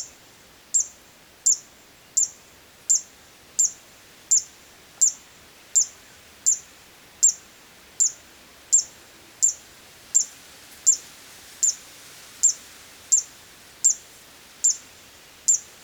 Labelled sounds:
Zitting Cisticola (Cisticola juncidis)
- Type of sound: flight call